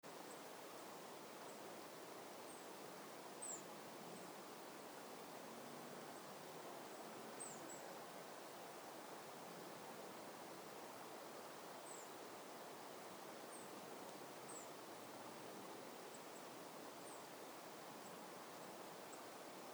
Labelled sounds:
Marsh Tit (Poecile palustris)
- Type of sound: call
- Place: Bobingen / Schwettinger -in Bayern, Germany
- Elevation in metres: 516
- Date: 2018-11-10